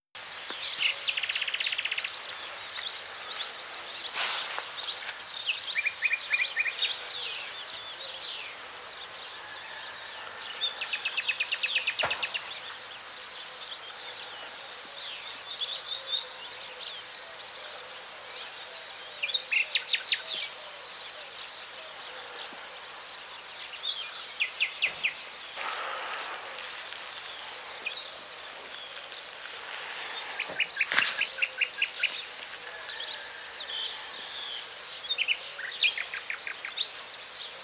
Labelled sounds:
Common Nightingale (Luscinia megarhynchos)
- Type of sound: call, song
- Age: adult
- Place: Fuentes de Ropel, Zamora, Castilla y León, Spain
- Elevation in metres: 700
- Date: 2023-05-16 08:30